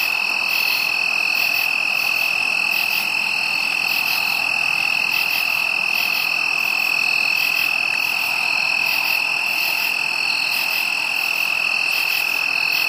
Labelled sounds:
Broad-winged Tree Cricket (Oecanthus latipennis)
- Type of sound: calling song